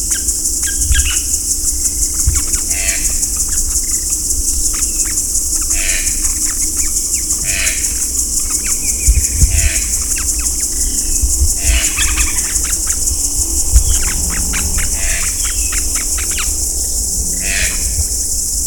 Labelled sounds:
Lineated Woodpecker (Dryocopus lineatus)
- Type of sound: call